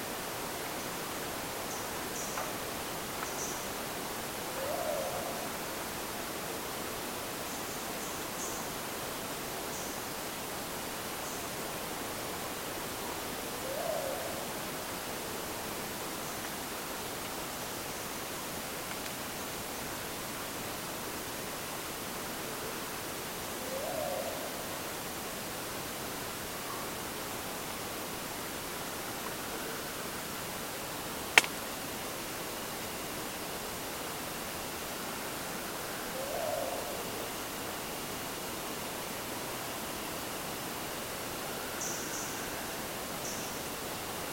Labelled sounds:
African Wood Owl (Strix woodfordii)
- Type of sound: call